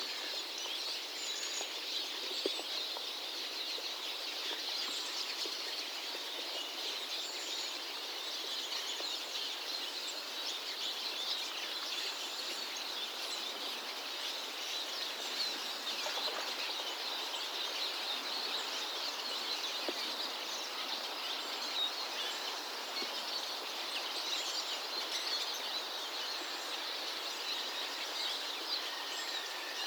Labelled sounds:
Eurasian Siskin (Spinus spinus)
- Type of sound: call
- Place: Barnim (near Joachimsthal), Brandenburg, Germany
- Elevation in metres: 70
- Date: 2020-01-19 14:00
- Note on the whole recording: calls from a large flock